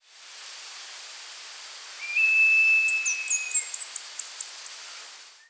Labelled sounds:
Crested Serpent Eagle (Spilornis cheela)
- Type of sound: song
- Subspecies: abbotti
- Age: adult
- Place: Teupah Barat, Kabupaten Simeulue, Aceh, Indonesia
- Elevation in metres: 10
- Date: 2017-03-23 14:00